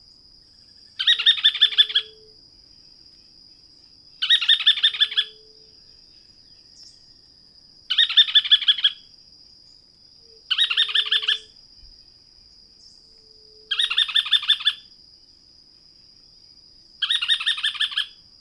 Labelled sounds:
White-eyed Foliage-gleaner (Automolus leucophthalmus)